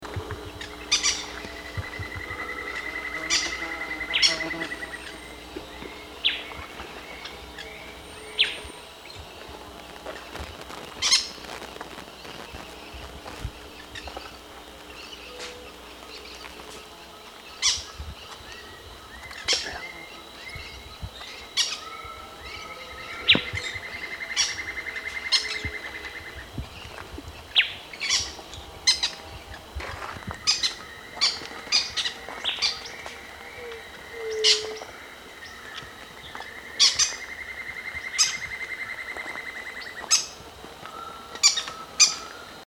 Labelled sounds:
Green-cheeked Parakeet (Pyrrhura molinae)
- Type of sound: call
- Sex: female, male
- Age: adult
- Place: Vila Bela da Santíssima Trindade, State of Mato Grosso, Brazil
- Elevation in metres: 200
- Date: 2020-11-06 08:00